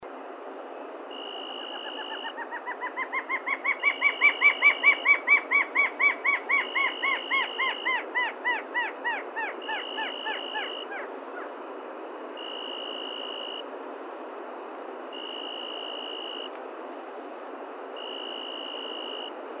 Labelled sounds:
Koepcke's Screech Owl (Megascops koepckeae)
- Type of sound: song
- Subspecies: hockingi
- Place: Pariahuanca, below town near bridge, Junin dept., Peru
- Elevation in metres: 1900
- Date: 2008-06-12 18:10
- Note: One agitated song in response to (very quiet) playback. Flew into small tree before giving this vocalizaiton. Semi-arid woodland in agricultural valley